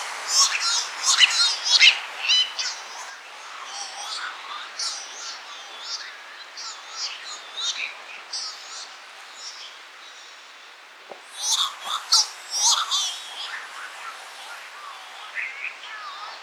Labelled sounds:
Scopoli's Shearwater (Calonectris diomedea)